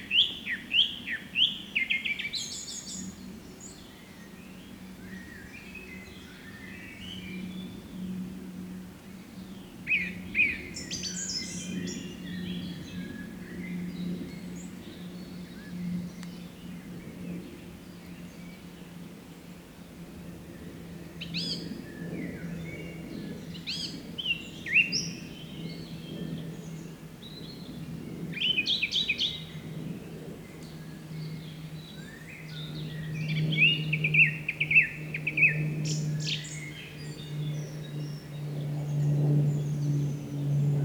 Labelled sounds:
Song Thrush (Turdus philomelos)
- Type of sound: song